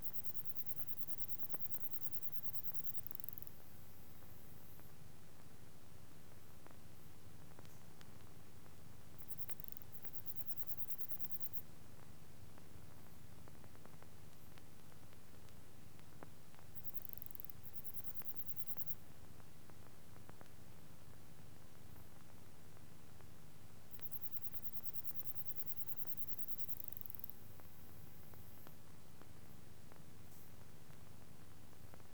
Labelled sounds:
Platycleis affinis
- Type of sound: calling song